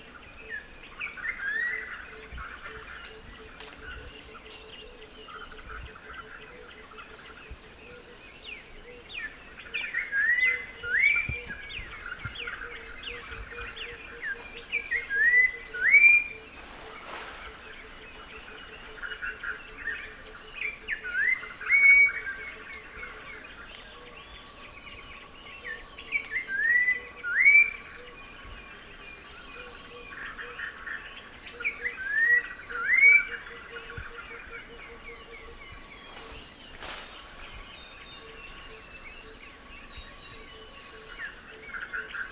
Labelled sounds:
Tanzanian Illadopsis (Illadopsis distans)
- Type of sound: song
- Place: Unguja Ukuu (western part of Jozani NP_rarely visited_includes birds from just outside the forest), Tanzania
- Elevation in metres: 40
- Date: 2021-02-02 07:17
- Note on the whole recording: Rustling of branches and leaves - Sykes' monkey